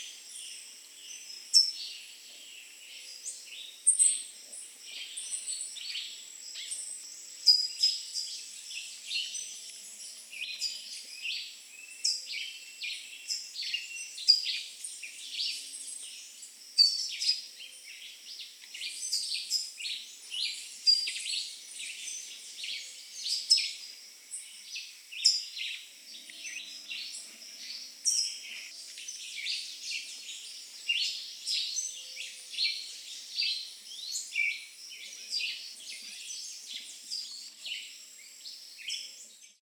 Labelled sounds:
Masked Crimson Tanager (Ramphocelus nigrogularis)
- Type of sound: call